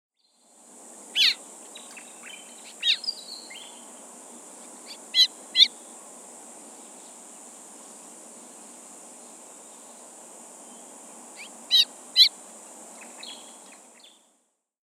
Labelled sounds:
White-breasted Woodswallow (Artamus leucorynchus)
- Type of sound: call
- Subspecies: leucopygialis
- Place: Bramston Beach, Cairns Regional, Queensland, Australia
- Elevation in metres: 0
- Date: 2020-01-20 16:00